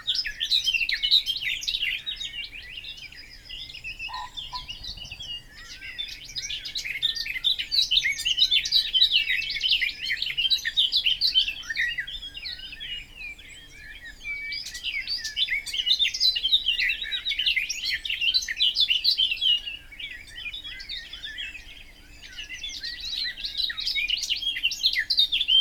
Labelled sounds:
Garden Warbler (Sylvia borin)
- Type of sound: song